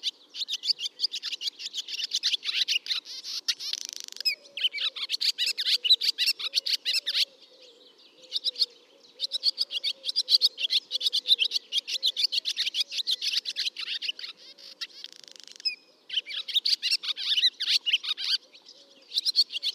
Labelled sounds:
Barn Swallow (Hirundo rustica)
- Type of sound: song